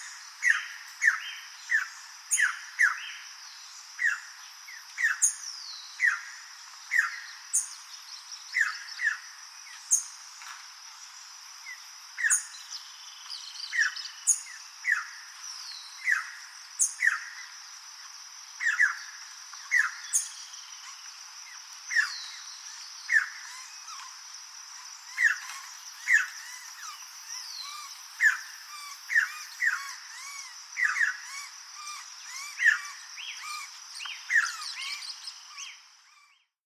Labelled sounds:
Scarlet-rumped Cacique (Cacicus microrhynchus)
- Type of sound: call
- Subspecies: pacificus
- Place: Montereal, Ecuador
- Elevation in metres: 650
- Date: 2015-04-09 07:00